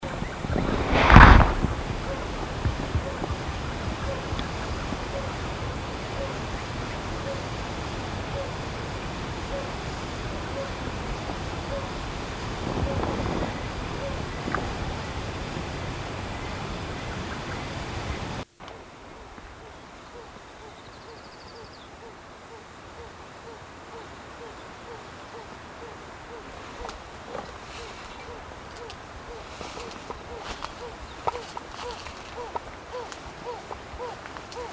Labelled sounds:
Jocotoco Antpitta (Grallaria ridgelyi)
- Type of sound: call, song
- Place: Zamora-Chinchipe: camp on Ventanilla-Christopher Parson trail, Reserva Tapichalaca, Ecuador
- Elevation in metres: 2550
- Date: 2005-09-22 07:40